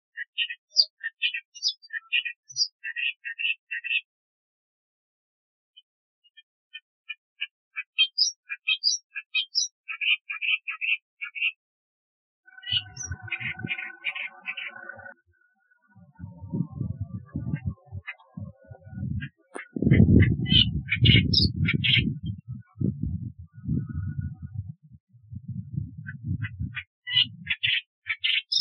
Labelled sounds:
Clamorous Reed Warbler (Acrocephalus stentoreus)
- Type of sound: song